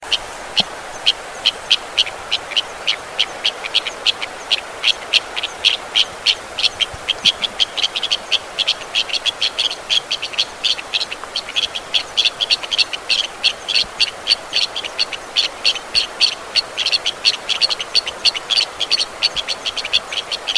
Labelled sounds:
Tibetan Partridge (Perdix hodgsoniae)
- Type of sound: call, song
- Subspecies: sifanica
- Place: Ganzi, Sichuan, China
- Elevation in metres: 3600
- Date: 2010-08-24 10:30
- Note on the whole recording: a bigger flock was catching up with bird XC399542